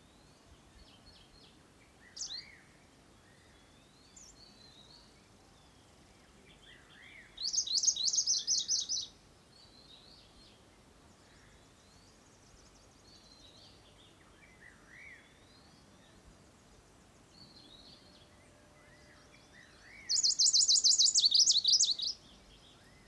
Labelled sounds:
Greenish Warbler (Phylloscopus trochiloides)
- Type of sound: song